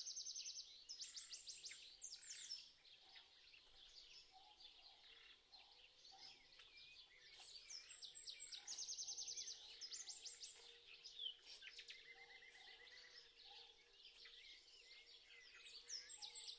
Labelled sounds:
Common Blackbird (Turdus merula)